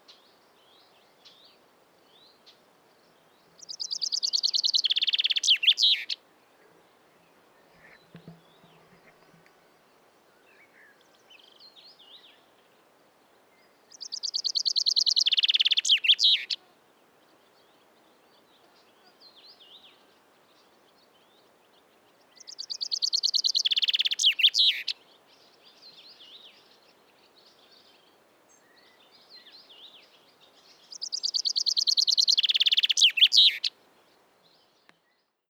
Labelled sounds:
Common Chaffinch (Fringilla coelebs)
- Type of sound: song